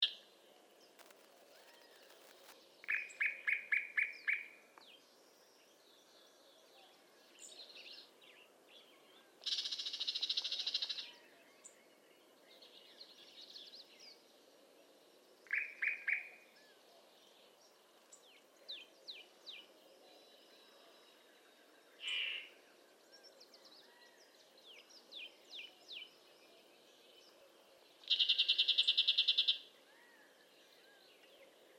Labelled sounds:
Yellow-breasted Chat (Icteria virens)
- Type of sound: song
- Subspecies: auricollis
- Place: San Bernardino National Wildlife Refuge, Cochise County, Arizona, United States
- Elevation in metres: 1100
- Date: 2022-05-23 06:58